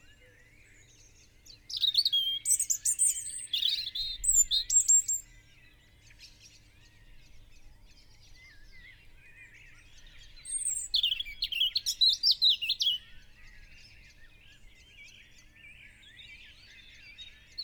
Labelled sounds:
European Robin (Erithacus rubecula)
- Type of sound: song